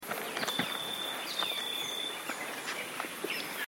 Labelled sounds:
Chestnut-throated Apalis (Apalis porphyrolaema)
- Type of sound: song
- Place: Ruhija, Bwindi Impenetrable Forest, Kisoro, Western Region, Uganda
- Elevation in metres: 2400
- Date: 2014-01-20